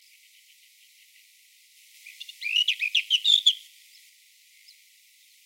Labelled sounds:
Desert Whitethroat (Curruca minula)
- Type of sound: song
- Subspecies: margelanica
- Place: Qinghai; near Gonghe, China
- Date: 2005-06-21
- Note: Previously published on AVoCet as AV4323. Certainty: not specifically indicated; recordist normally sees birds recorded and indicates if any question. GPS: Threatened Birds of Asia. Habitat: in a small plantation with trees up to a couple of meters high, mostly about 1.5 meters in the edge of a sort of desert area